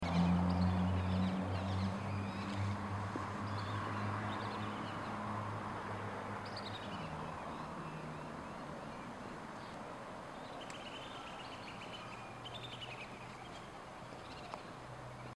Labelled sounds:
Wandering Whistling Duck (Dendrocygna arcuata)
- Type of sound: call
- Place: Banora Point, New South Wales, Australia
- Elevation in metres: 0
- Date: 2015-07-03 15:00
- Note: Several birds calling from a canal beside a road